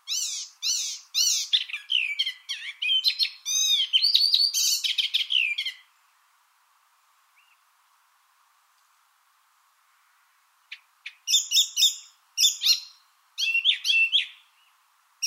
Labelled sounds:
Icterine Warbler (Hippolais icterina)
- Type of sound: song